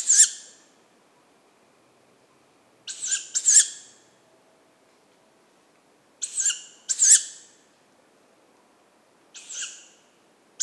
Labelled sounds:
Tawny Owl (Strix aluco)
- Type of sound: begging call